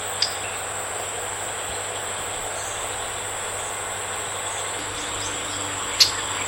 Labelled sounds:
Yellow-eared Spiderhunter (Arachnothera chrysogenys)
- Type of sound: flight call
- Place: Tabin Wildlife Preserve, Lahad Datu, Sabah, Malaysia
- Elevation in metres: 280
- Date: 2013-08-24 13:00
- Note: Just happened to have the mic on as this flew by. Only two call notes before it landed in a small tree